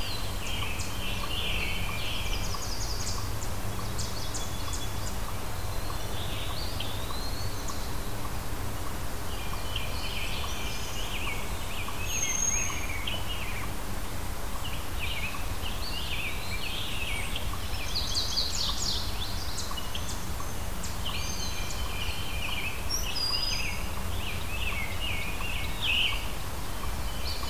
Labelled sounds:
Yellow-throated Vireo (Vireo flavifrons)
- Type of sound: song